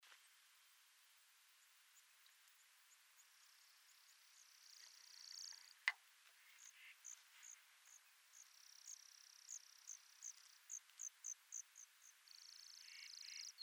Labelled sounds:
Brewer's Sparrow (Spizella breweri)
- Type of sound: call, song
- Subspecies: taverneri
- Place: Jasper National Park, Division No. 15, Alberta, Canada
- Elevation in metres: 2100
- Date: 2014-06-11 09:48
- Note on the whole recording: cont. RPB, with very soft song from close range, the last few songs especially quiet; singing from 2m stunted conifer above main treeline; Individual No 2, 1st recording